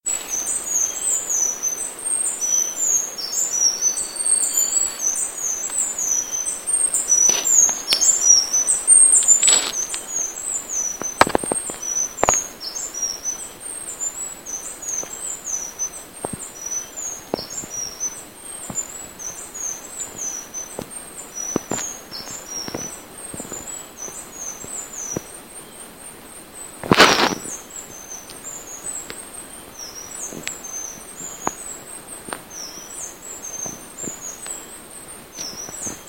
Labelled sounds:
Sooty-faced Finch (Arremon crassirostris)
- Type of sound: song
- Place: Reserva Forestal De Fortuna, Gualaca, Chiriqui, Panama
- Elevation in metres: 1900
- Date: 2013-04-01 09:00